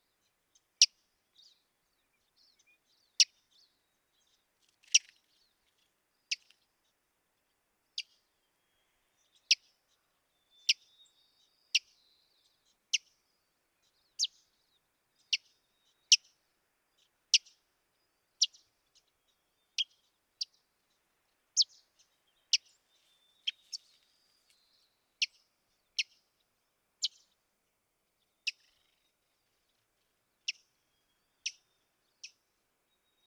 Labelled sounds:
Slate-colored Fox Sparrow (Passerella schistacea)
- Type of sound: call